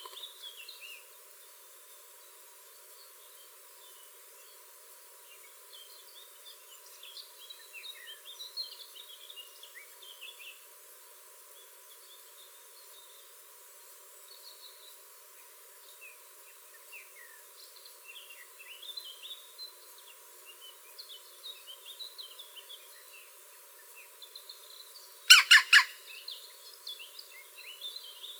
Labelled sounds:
European Green Woodpecker (Picus viridis)
- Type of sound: alarm call
- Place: Bobingen / Schwettinger -in Bayern, Germany
- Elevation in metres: 516
- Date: 2018-07-19